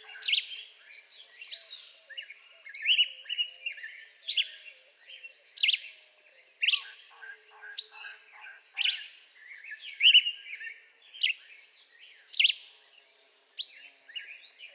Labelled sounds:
Yellow-green Vireo (Vireo flavoviridis)
- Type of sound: song